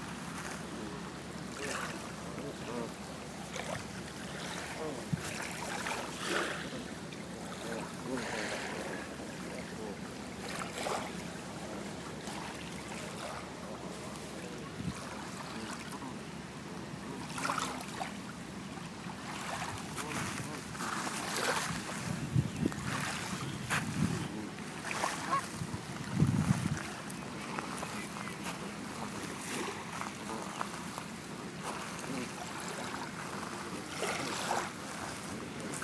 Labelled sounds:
Canada Goose (Branta canadensis)